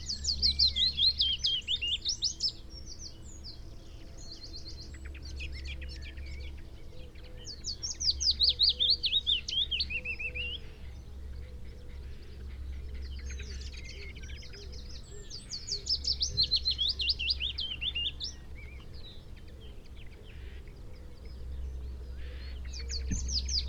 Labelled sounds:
Willow Warbler (Phylloscopus trochilus)
- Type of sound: song